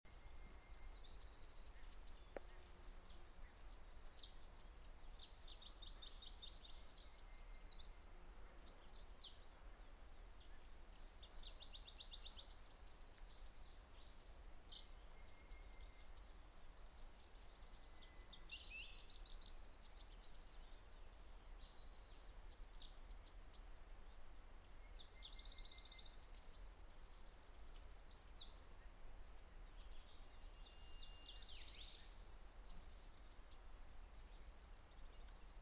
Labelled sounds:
Mrs. Gould's Sunbird (Aethopyga gouldiae)
- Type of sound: song
- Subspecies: dabryii
- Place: Longcanggou, Yingjing, Sichuan, China
- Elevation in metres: 2250
- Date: 2016-06-08 09:30
- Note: Male singing from highest point of a c. 10 m-tall dead tree